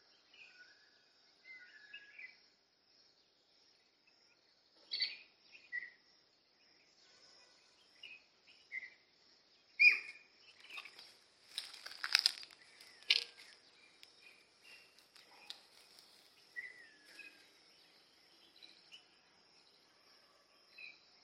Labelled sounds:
Jacobin Cuckoo (Clamator jacobinus)
- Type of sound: song